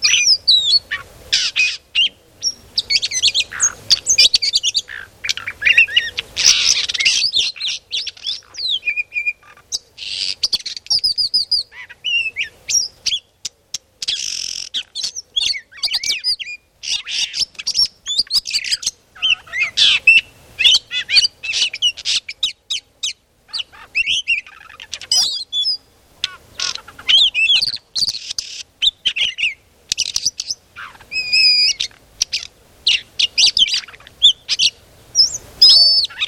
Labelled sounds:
Mocking Cliff Chat (Thamnolaea cinnamomeiventris)
- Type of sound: song